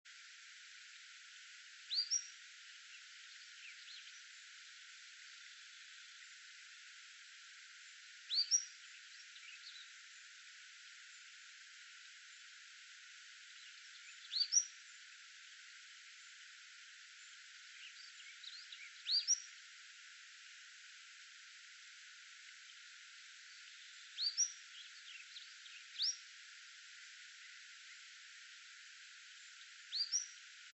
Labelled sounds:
Cordilleran Flycatcher (Empidonax occidentalis)
- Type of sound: call
- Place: Aspen Creek, Prescott NF, Arizona, United States
- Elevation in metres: 2000
- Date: 2013-06-07 08:30
- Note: male calling in aspen grove